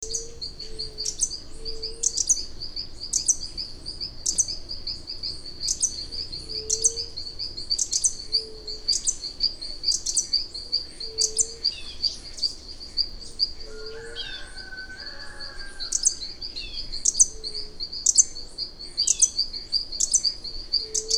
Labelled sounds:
Lesser Violetear (Colibri cyanotus)
- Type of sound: song
- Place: Barinitas, Bolivar, Barinas, Venezuela
- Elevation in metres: 1400
- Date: 2009-02-20 07:00